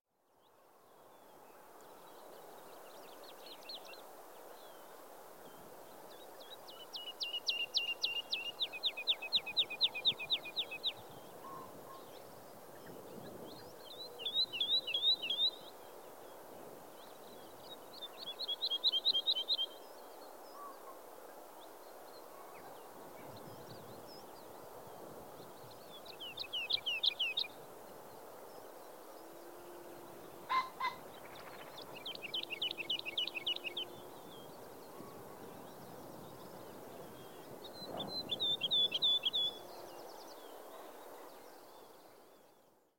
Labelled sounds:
Woodlark (Lullula arborea)
- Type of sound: song
- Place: North Norfolk District (near Kelling), Norfolk, England, United Kingdom
- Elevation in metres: 70
- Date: 2017-04-04 10:30
- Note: Not modified except for 300% amplification. High in the sky over the heath